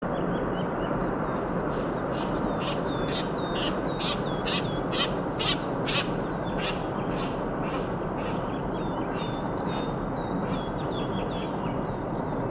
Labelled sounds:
Eurasian Teal (Anas crecca)
- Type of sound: flight call
- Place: Noyabrsk, Gorod Noyabr'sk, Yamalo-Nenetskiy, Russian Federation
- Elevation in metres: 100
- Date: 2018-05-28 08:00